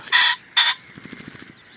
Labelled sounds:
Common Pheasant (Phasianus colchicus)
- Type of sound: call
- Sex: male
- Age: adult
- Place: Arrondissement d'Abbeville (near Saint-Quentin-en-Tourmont), Somme, Hauts-de-France, France
- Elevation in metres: 10
- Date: 2023-04-24 16:00